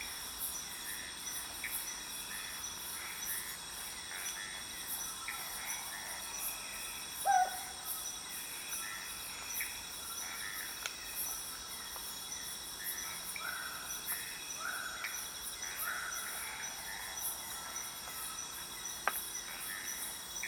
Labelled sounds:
Collared Scops Owl (Otus lettia)
- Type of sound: song